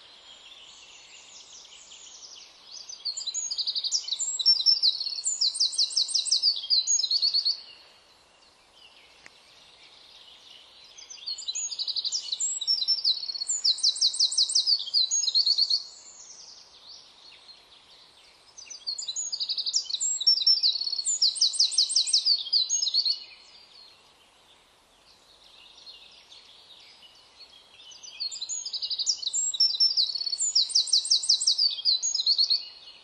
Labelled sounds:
Eurasian Wren (Troglodytes troglodytes)
- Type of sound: song